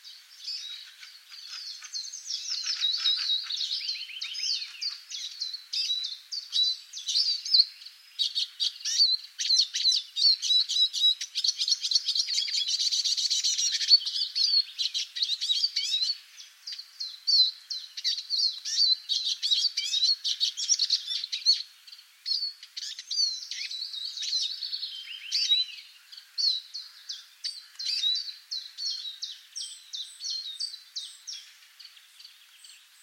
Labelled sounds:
Eurasian Siskin (Spinus spinus)
- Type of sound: song
- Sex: male
- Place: Hattfjelldal, Nordland, Norway
- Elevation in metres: 260
- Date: 2018-06-09 05:00